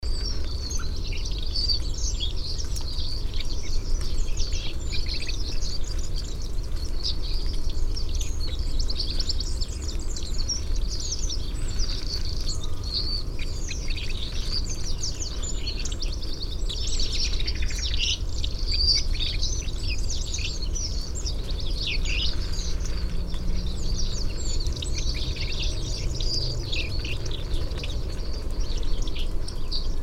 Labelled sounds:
Corn Bunting (Emberiza calandra)
- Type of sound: call, flight call
- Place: Ryedale District (near West Lutton), North Yorkshire, England, United Kingdom
- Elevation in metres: 90
- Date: 2010-03-19 07:20